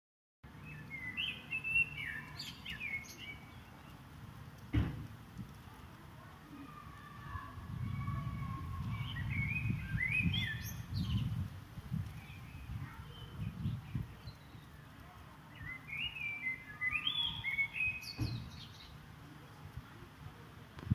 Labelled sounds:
Common Blackbird (Turdus merula)
- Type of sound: song
- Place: Arezzo, Provincia di Arezzo, Toscana, Italy
- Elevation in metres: 260
- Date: 2022-06-10 16:00